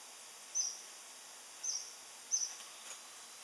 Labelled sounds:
European Crested Tit (Lophophanes cristatus)
- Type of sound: call, flight call
- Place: Hov, Uppsala, Uppsala län, Sweden
- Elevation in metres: 30
- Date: 2021-10-25 10:12